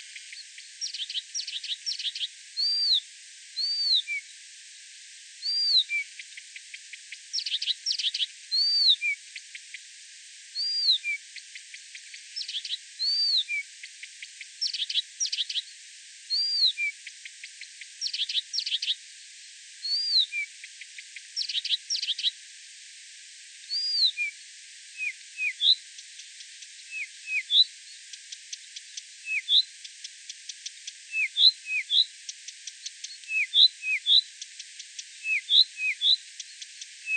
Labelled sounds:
Blyth's Reed Warbler (Acrocephalus dumetorum)